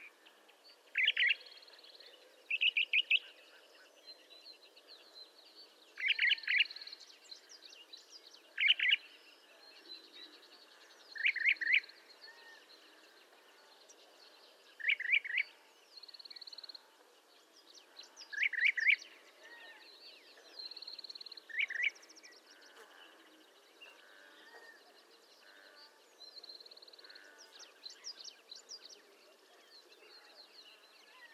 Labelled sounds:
Northern Mockingbird (Mimus polyglottos)
- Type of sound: song